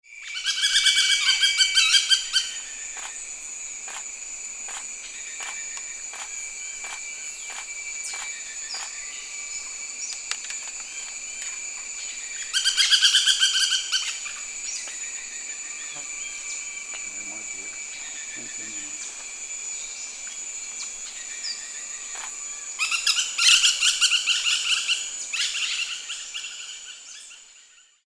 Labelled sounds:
Santarem Parakeet (Pyrrhura amazonum)
- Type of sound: canto
- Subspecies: snethlageae
- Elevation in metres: 100
- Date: 2018-08-01 11:20